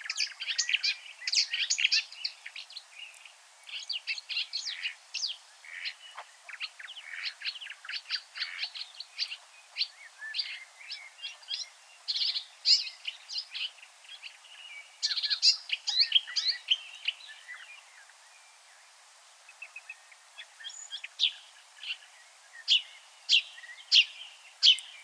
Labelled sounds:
Marsh Warbler (Acrocephalus palustris)
- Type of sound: song